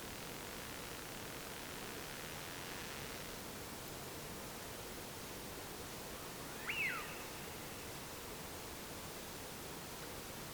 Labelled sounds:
Eurasian Wigeon (Mareca penelope)